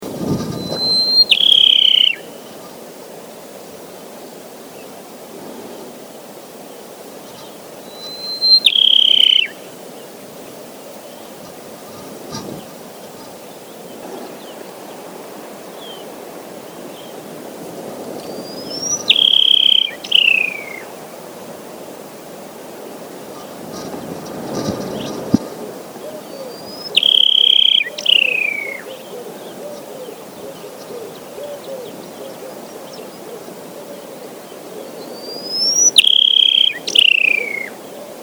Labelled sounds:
African Rock Pipit (Anthus crenatus)
- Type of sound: song
- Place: Korannaberg, Excelsior, Free State, South Africa
- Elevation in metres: 1760
- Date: 2011-10-20 11:00